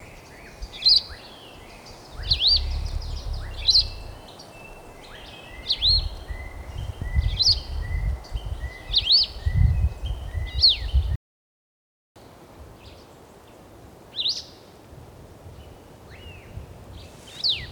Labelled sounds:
Plumbeous Vireo (Vireo plumbeus)
- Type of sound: song
- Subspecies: montanus
- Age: adult
- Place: Seven Miles El Progresso, Cayo District, Belize
- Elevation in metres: 600
- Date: 2022-04-06 11:00
- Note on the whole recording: Central American Vireo